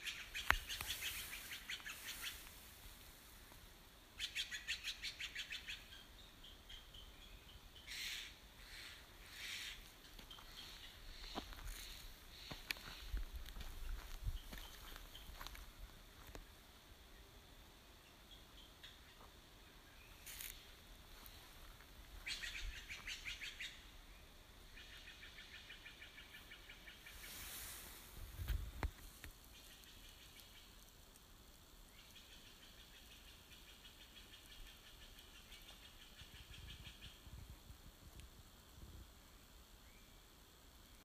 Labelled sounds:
Steller's Jay (Cyanocitta stelleri)